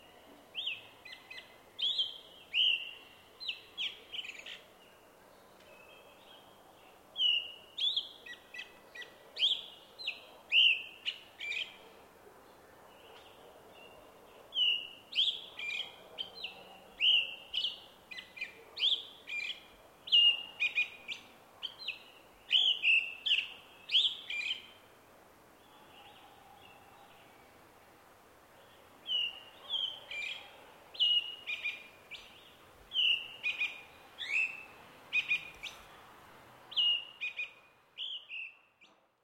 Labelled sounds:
Austral Thrush (Turdus falcklandii)
- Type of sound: song
- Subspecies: magellanicus
- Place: Lago Epuyen, Epuyen, Chubut, Argentina
- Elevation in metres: 320
- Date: 2017-11-04 19:30